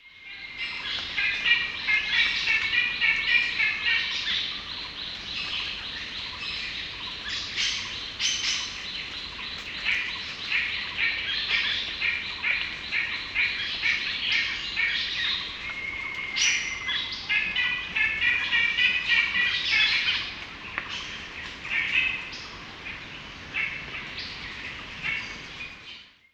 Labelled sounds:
White-throated Bulbul (Alophoixus flaveolus)
- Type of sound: song
- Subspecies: burmanicus
- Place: Thi Nuey Station, Thung Yai Naresuan Wildlife Sanctuary, Thailand
- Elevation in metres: 800
- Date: 2017-12-08 10:00